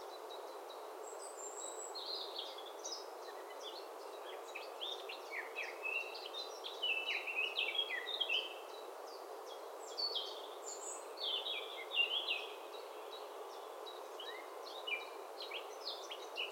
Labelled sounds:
Eurasian Blackcap (Sylvia atricapilla)
- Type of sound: song